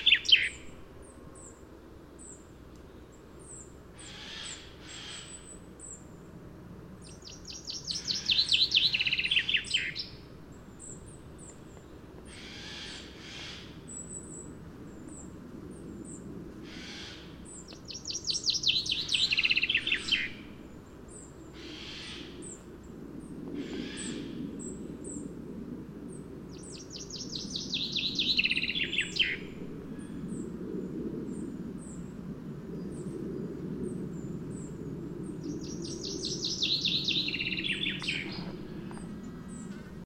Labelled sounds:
Common Chaffinch (Fringilla coelebs)
- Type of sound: song